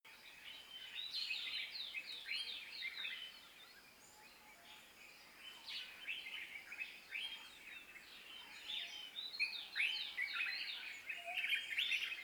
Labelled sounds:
Northern Yellow White-eye (Zosterops senegalensis)
- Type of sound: song
- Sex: male
- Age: adult
- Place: Mbam et Djerem National Park, WCS headquarters, Cameroon
- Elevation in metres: 850
- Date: 2019-03-13 06:00
- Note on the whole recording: Same male as XC530264, but some minutes later